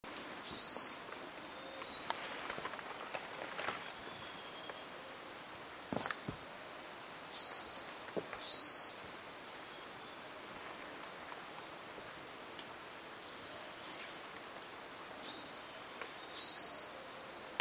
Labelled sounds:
Pygmy Cupwing (Pnoepyga pusilla)
- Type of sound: song
- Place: Kaligua, Kabupaten Brebes, Jawa Tengah, Indonesia
- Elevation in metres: 1500
- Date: 2016-09-16 16:00